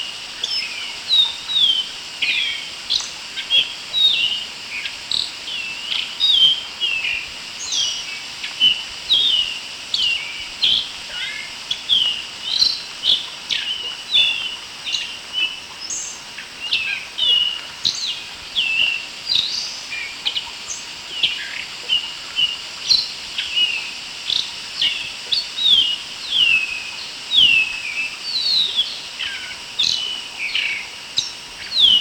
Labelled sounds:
Everett's Thrush (Zoothera everetti)
- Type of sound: song